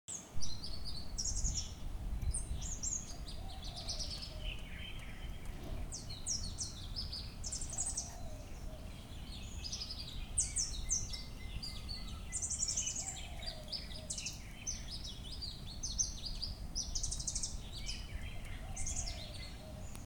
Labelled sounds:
Pallas's Leaf Warbler (Phylloscopus proregulus)
- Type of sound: song
- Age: adult
- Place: 国权北路国秀路 (near Shanghai), Shang Hai Shi, China
- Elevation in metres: 0
- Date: 2022-03-30 14:59